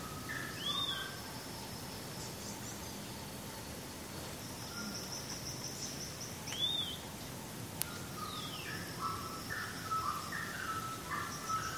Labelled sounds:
Band-tailed Manakin (Pipra fasciicauda)
- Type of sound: call
- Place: Rio Branco, Parque Zoobotânico da Universidade Federal do Acre, Brazil
- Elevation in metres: 160
- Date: 2017-10-28 09:06